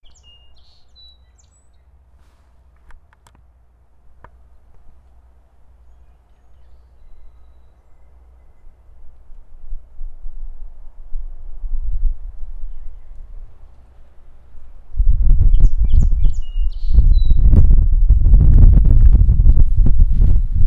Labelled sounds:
Song Sparrow (Melospiza melodia)
- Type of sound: song
- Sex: male
- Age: adult
- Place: Trent University Nature Areas (near Peterborough), Peterborough County, Ontario, Canada
- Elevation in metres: 220
- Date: 2020-05-04 08:30